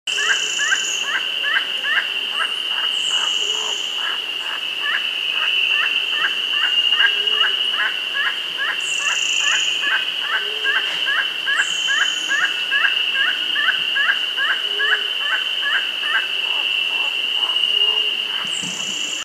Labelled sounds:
Groove-billed Toucanet (Aulacorhynchus sulcatus)
- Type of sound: song
- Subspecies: calorhynchus
- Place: Below RNA El Dorado, Sierra de Santa Marta, Magdalena, Colombia
- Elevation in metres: 1700
- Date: 2012-04-17 11:09